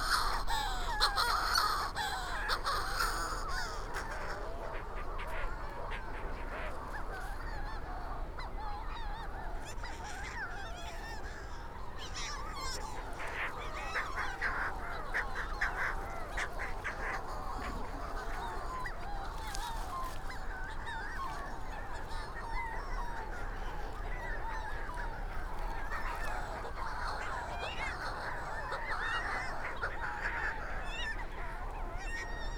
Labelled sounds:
Manx Shearwater (Puffinus puffinus)